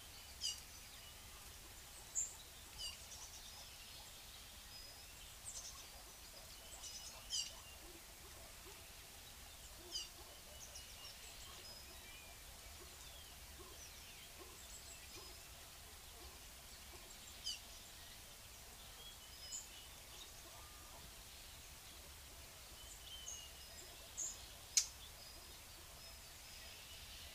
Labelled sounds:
Eurasian Blackcap (Sylvia atricapilla)
- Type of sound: call